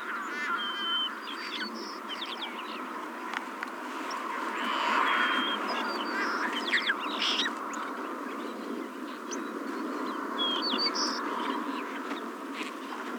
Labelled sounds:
Tricolored Blackbird (Agelaius tricolor)